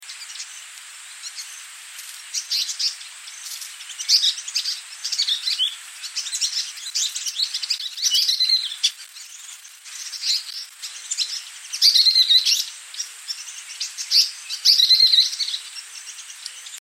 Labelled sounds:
African Paradise Flycatcher (Terpsiphone viridis)
- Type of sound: Song
- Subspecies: plumbeiceps
- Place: Popa Falls, Namibia
- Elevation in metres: 1000
- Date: 2009-11-22 7:50